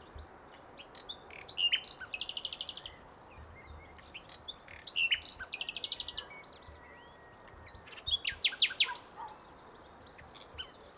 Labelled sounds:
Common Nightingale (Luscinia megarhynchos)
- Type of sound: song